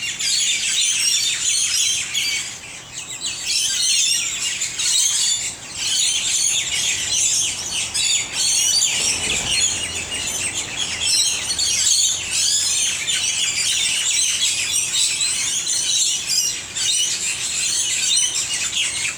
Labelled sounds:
Common Myna (Acridotheres tristis)